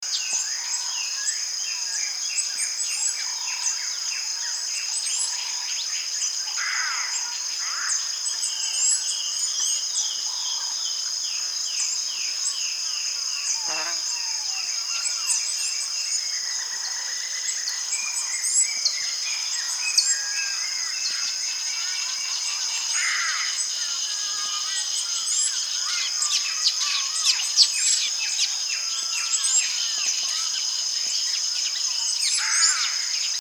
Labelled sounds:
Rufous-bellied Tit (Melaniparus rufiventris)
- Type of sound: call
- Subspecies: masukuensis
- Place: Malawi - Vwaza Marsh NP, north entrance, nr Rumphi, Northern Region, Malawi
- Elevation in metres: 1200
- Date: 2015-11-29 17:42
- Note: high-pitched calls